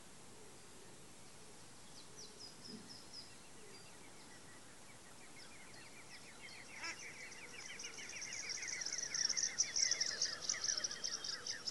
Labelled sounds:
Common Shelduck (Tadorna tadorna)
- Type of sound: nocturnal flight call
- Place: Saleen Creek, County Cork, Ireland
- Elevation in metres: 0
- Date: 2022-04-01 22:00